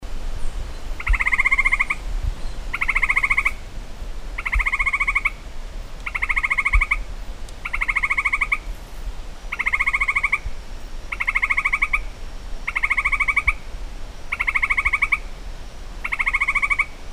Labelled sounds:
White-crowned Tapaculo (Scytalopus atratus)
- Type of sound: song
- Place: RNA Arrierito Antioqueño, Anorí, Antioquia, Colombia
- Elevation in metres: 1650
- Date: 2007-06-28 15:55